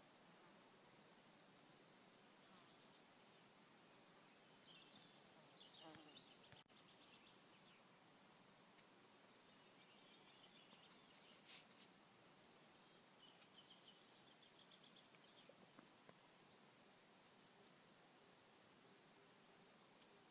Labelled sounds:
Cirl Bunting (Emberiza cirlus)